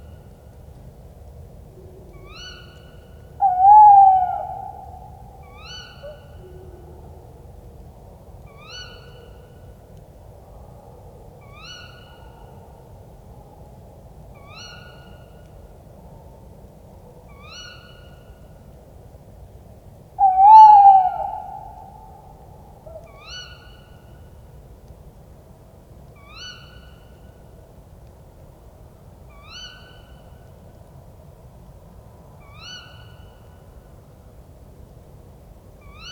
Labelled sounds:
Tawny Owl (Strix aluco)